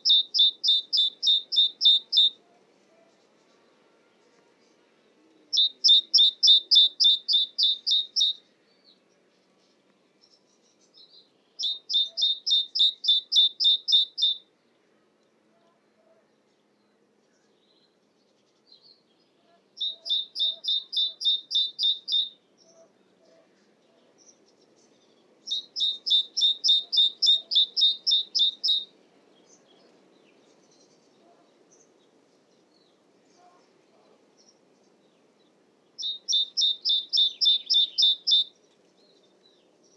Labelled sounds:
Great Tit (Parus major)
- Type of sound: song